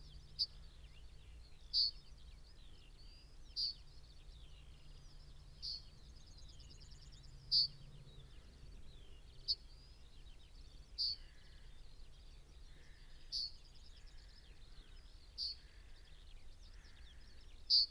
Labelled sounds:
Yellowhammer (Emberiza citrinella)
- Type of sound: call